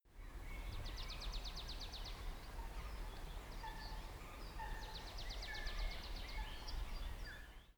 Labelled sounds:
Marsh Tit (Poecile palustris)
- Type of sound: song
- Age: adult
- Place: Gmina Milicz, milicki, Dolnośląskie, Poland
- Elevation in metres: 110
- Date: 2020-03-18 17:50
- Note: Dike at large fish complex surrounded by alder trees. Recorder Zoom H1. No edit